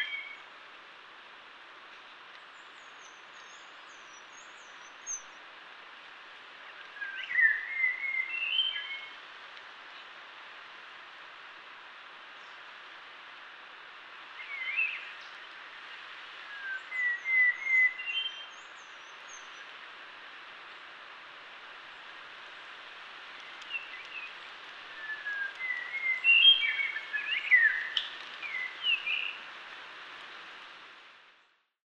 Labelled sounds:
Miombo Rock Thrush (Monticola angolensis)
- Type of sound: song